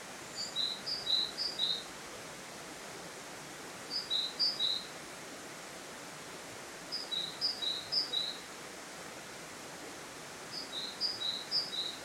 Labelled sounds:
Great Tit (Parus major)
- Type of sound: song